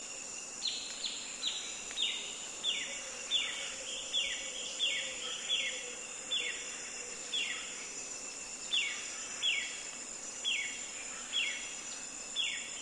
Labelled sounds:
Red-tailed Greenbul (Criniger calurus)
- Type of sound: call
- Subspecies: verreauxi
- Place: Parc National de la Forêt de Taï, Ivory Coast
- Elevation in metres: 130
- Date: 2017-01-16 10:00